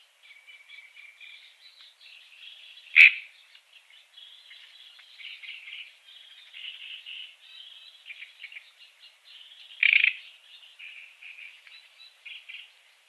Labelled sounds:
Great Reed Warbler (Acrocephalus arundinaceus)